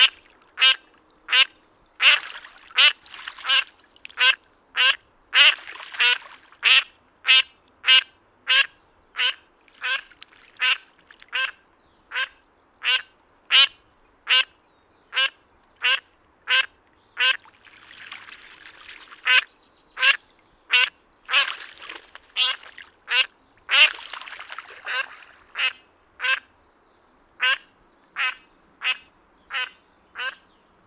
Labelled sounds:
Green-winged Teal (Anas carolinensis)
- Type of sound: call